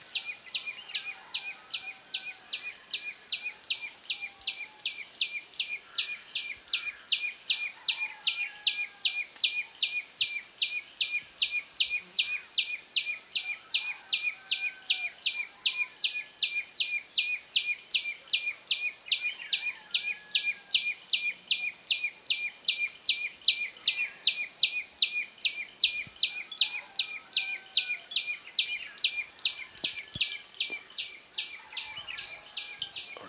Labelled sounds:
Common Tailorbird (Orthotomus sutorius)
- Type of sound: song
- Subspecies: guzuratus
- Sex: male
- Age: adult
- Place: Amba, Shahuwadi Taluka, Kolhapur, India
- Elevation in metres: 600
- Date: 2011-06-05 06:00